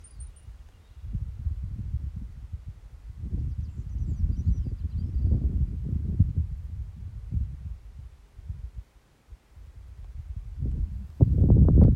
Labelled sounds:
Bicknell's Thrush (Catharus bicknelli)
- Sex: male
- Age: adult
- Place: Wilmington, Essex County, New York, United States
- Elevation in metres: 1500
- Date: 2023-07-15 09:00